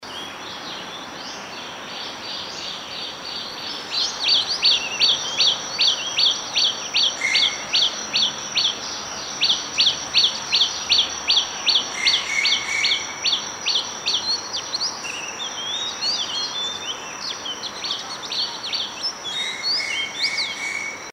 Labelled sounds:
Common Tailorbird (Orthotomus sutorius)
- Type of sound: call
- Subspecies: maculicollis
- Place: Pakarung Guest House, Muang Phetchaburi, Thailand
- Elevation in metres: 5
- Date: 2012-01-23
- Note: A couple in the hotel grounds